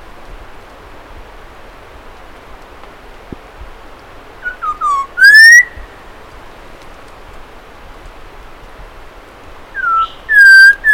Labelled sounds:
Greater Ground Robin (Amalocichla sclateriana)
- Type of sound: song